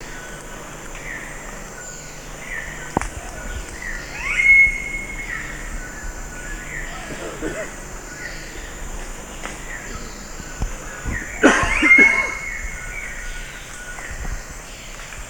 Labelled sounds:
Red-billed Woodcreeper (Hylexetastes perrotii)
- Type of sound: call
- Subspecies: perrotii
- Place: La Barquilla de Fresa Lodge, Las Claritas, Bolivar, Venezuela
- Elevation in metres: 150
- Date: 1994-07-12
- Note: One of only two records for Venezuela (cited by Hilty, 2003)